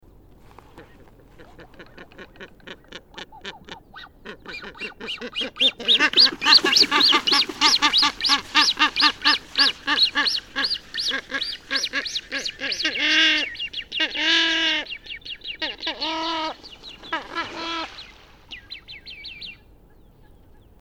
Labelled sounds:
Upland Goose (Chloephaga picta)
- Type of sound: call
- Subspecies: picta
- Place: PN Torres del Paine, XII Region, Chile
- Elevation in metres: 150
- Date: 2011-10-28 11:00
- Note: calls from a flushing pair of birds; in this cut the female is giving multiple different low-pitched calls, including more strident ones towards the end of the cut